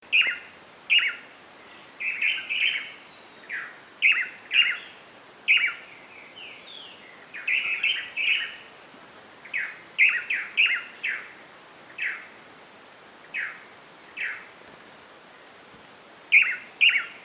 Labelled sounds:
Blue Manakin (Chiroxiphia caudata)
- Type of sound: song
- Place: Irani, Santa Catarina, Brazil
- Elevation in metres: 1000
- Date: 2014-01-19 16:00